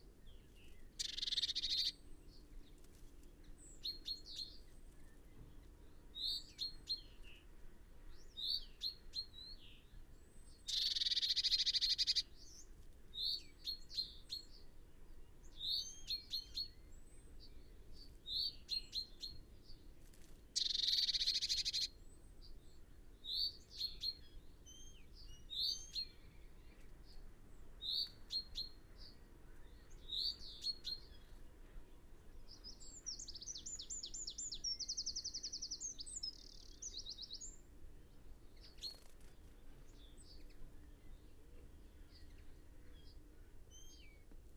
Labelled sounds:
Eurasian Blue Tit (Cyanistes caeruleus)
- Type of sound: call